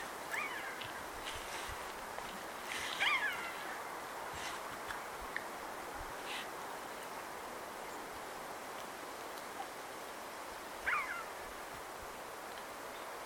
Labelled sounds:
Eurasian Jay (Garrulus glandarius)
- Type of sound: imitation
- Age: adult
- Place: Zaborówek, Gmina Leszno, Powiat warszawski zachodni, Mazowieckie, Poland
- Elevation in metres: 90
- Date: 2024-01-24 10:00
- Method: in the hand